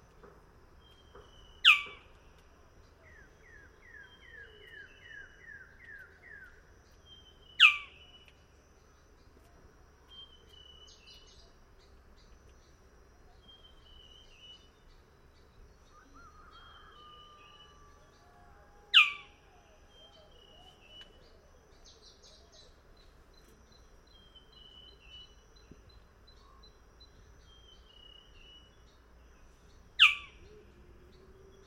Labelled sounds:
Magnificent Bird-of-paradise (Diphyllodes magnificus)
- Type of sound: call